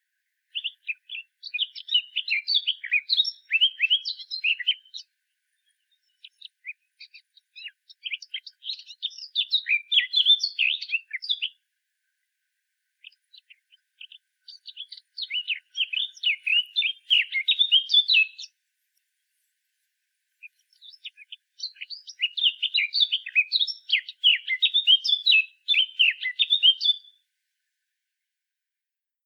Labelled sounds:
Eurasian Blackcap (Sylvia atricapilla)
- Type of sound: song